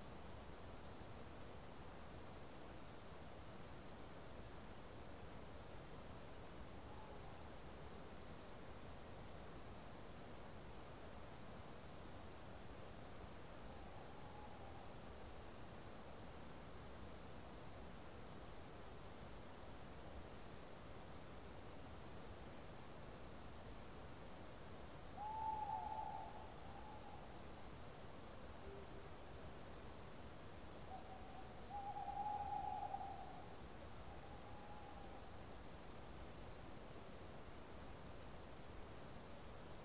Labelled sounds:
Tawny Owl (Strix aluco)
- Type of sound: song